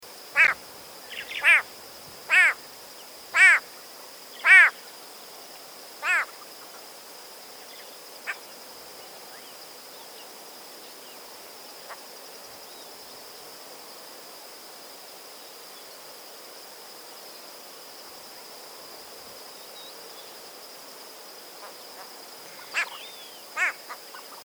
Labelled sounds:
White-bellied Go-away-bird (Crinifer leucogaster)
- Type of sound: call
- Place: Road past Engikaret, Monduli, Arusha Region, Tanzania
- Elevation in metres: 1400
- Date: 2017-11-13 08:16